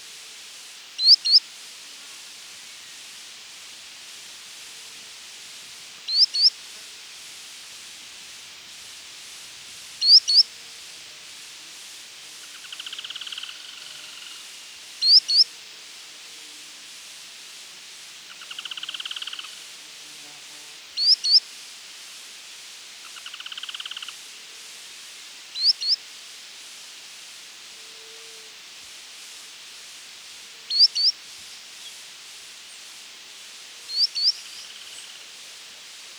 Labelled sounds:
Solitary Sandpiper (Tringa solitaria)
- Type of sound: call